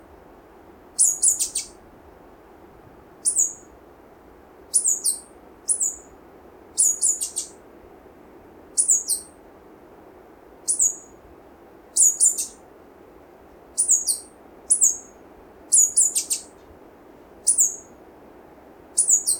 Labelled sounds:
Bicolored Conebill (Conirostrum bicolor)
- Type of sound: call, song
- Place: Guarau, Peruibe, Sao Paulo, Brazil
- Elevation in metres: 10
- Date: 2018-07-12 14:30